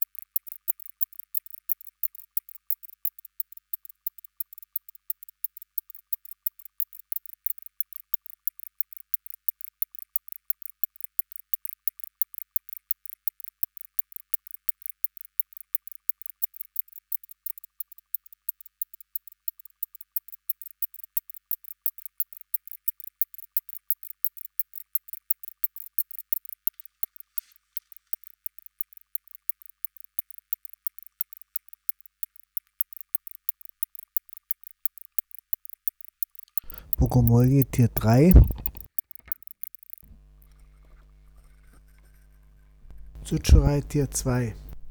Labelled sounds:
Hvar Saw Bush-cricket (Barbitistes kaltenbachi)
- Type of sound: calling song